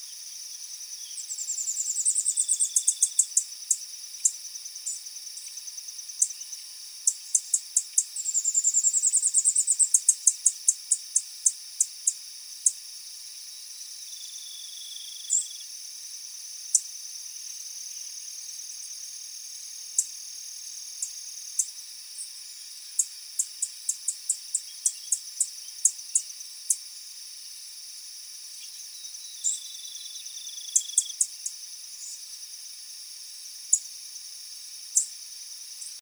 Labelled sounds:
Field Sparrow (Spizella pusilla)
- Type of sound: twittering